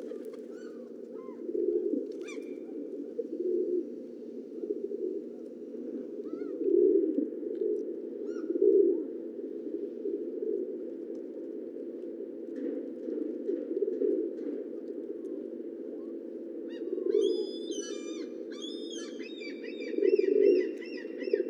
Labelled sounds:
Rock Dove (Columba livia)
- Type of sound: song